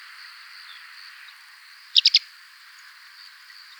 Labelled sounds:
Greater Short-toed Lark (Calandrella brachydactyla)
- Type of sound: flight call
- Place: Orbetello, Provincia di Grosseto, Toscana, Italy
- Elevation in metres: 0
- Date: 2014-06-04 20:00